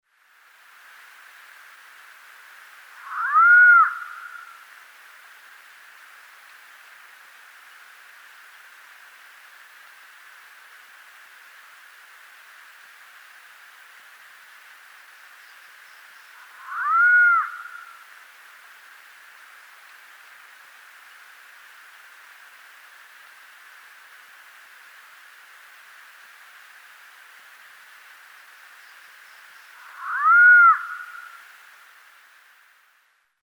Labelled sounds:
Andean Potoo (Nyctibius maculosus)
- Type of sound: song
- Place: Napo: upper Cordillera de los Huacamayos, Ecuador
- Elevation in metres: 2150